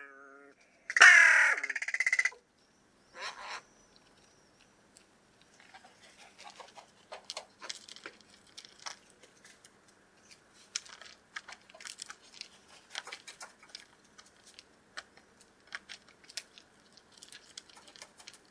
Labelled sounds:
Hooded Crow (Corvus cornix)
- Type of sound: call